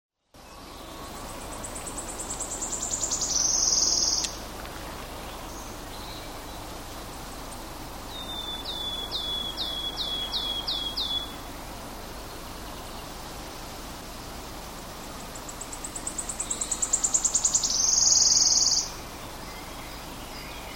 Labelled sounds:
Wood Warbler (Phylloscopus sibilatrix)
- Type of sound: call, song
- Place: Älvsjöskogen, Stockholm, Sweden
- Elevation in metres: 60
- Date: 2013-06-04 12:47
- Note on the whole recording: Song from lower parts of trees in rather wet part of a forest with deciduous and coniferous trees. Moving to a new position for almost every song. The second sound in the recording is a contact call whilst the rest is the song itself